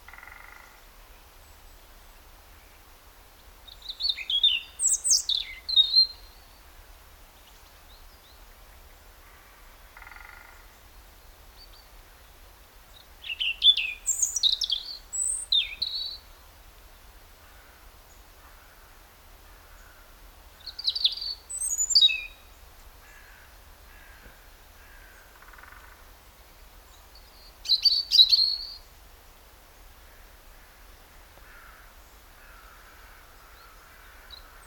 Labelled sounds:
European Robin (Erithacus rubecula)
- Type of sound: song